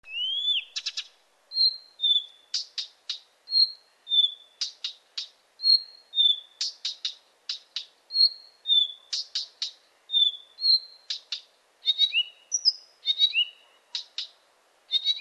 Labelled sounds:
Blyth's Reed Warbler (Acrocephalus dumetorum)
- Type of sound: song
- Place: Wasilków, Poland
- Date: 2010-06-19 1:00